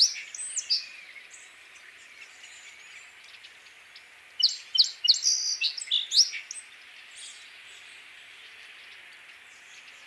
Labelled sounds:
Song Sparrow (Melospiza melodia)